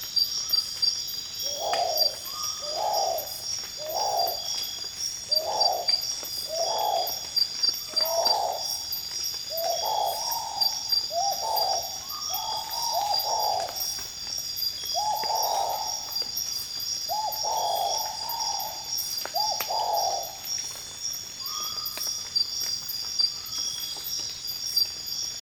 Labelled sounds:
Ochre-bellied Boobook (Ninox ochracea)
- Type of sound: song